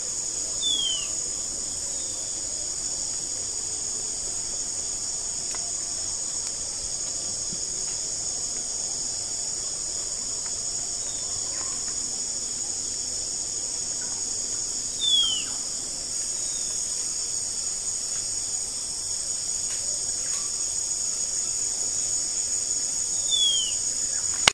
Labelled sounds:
White-plumed Antbird (Pithys albifrons)